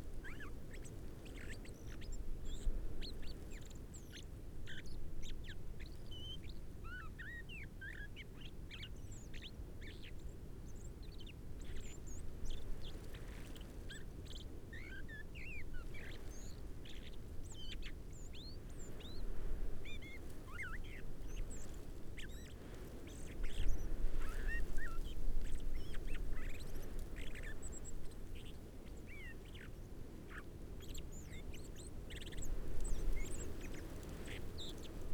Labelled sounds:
Common Blackbird (Turdus merula)